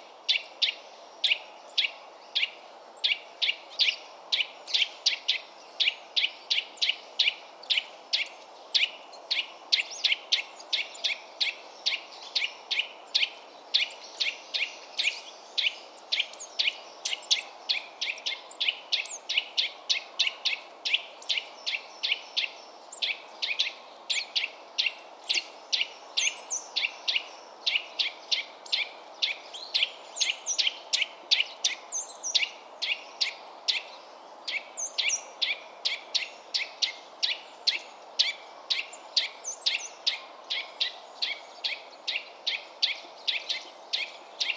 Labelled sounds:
Eurasian Nuthatch (Sitta europaea)